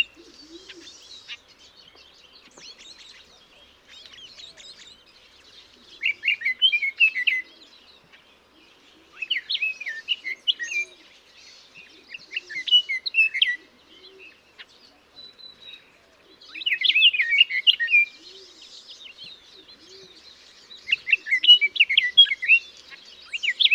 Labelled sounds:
Band-tailed Pigeon (Patagioenas fasciata)